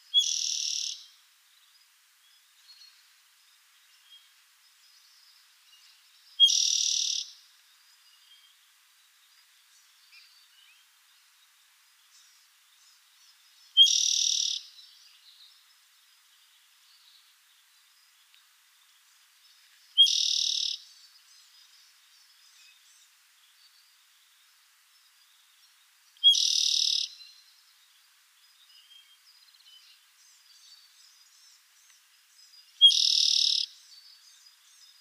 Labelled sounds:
Spotted Towhee (Pipilo maculatus)
- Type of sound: song